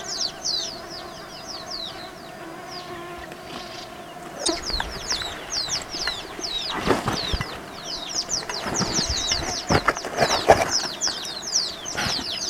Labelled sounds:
Siberian House Martin (Delichon lagopodum)